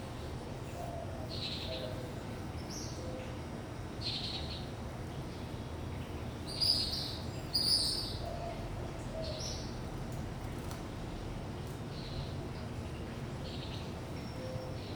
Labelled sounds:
Antillean Nighthawk (Chordeiles gundlachii)
- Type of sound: call